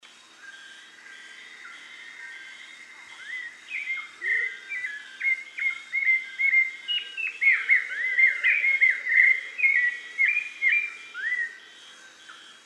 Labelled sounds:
Hauxwell's Thrush (Turdus hauxwelli)
- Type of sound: song
- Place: Parque Estadual Chandless, Santa Rosa do Purus, Acre, Brazil
- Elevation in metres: 250
- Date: 2008-08-06 18:45
- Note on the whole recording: DCB 629-4